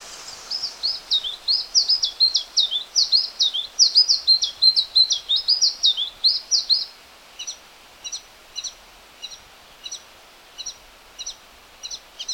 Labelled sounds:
Common Chiffchaff (Phylloscopus collybita)
- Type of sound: song
- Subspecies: tristis
- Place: Mukhrino Field Station, Russian Federation
- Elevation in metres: 100
- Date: 2012-06-04 14:46